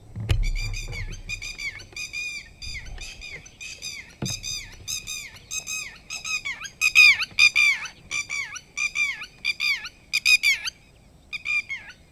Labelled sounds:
Red-wattled Lapwing (Vanellus indicus)
- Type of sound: alarm call
- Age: adult
- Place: Hanchinal, Bijapur, Karnataka, India
- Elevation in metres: 550
- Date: 2019-12-27 07:30